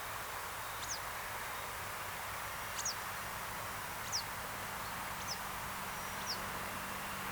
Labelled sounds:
Western Yellow Wagtail (Motacilla flava)
- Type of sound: flight call
- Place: Gemeinde Schlins (near Schlins), Feldkirch, Vorarlberg, Austria
- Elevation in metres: 480
- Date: 2021-09-05 10:00